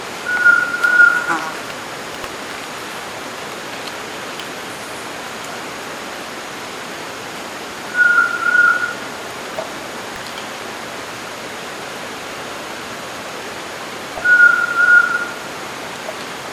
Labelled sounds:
East Brazilian Pygmy Owl (Glaucidium minutissimum)
- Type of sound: song
- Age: adult
- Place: Taquaral de Goiás, Taquaral de Goiás, Goiás, Brazil
- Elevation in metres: 750
- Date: 2022-04-14 9:41
- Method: in the hand